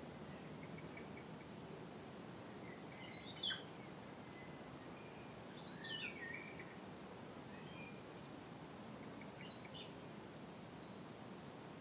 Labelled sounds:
Eurasian Golden Oriole (Oriolus oriolus)
- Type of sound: song